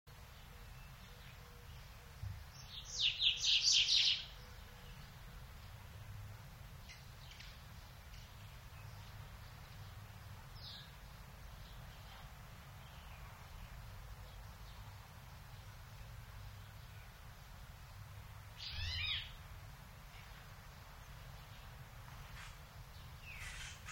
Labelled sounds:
House Bunting (Emberiza sahari)
- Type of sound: song
- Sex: male
- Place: oualidia, el jadida, marruecos, Morocco
- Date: 2017-06-21
- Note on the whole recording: Segundo enfrentamiento del macho de la pareja que residía en la casa en la que unos amigos y yo nos alojamos unos días con un macho vecino. Los animales al principio se mostraban desconfiados pero al pasar el tiempo se fueron dejando ver y acercar más